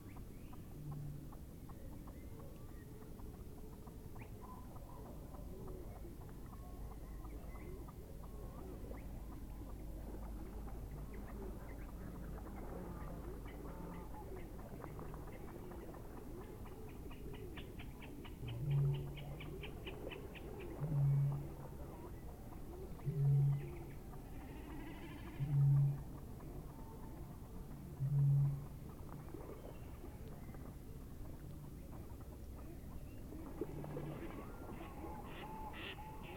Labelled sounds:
Eurasian Bittern (Botaurus stellaris)
- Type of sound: song